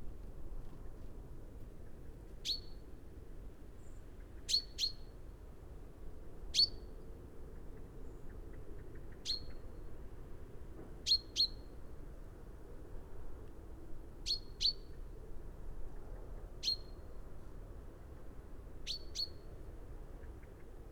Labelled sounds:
Common Chaffinch (Fringilla coelebs)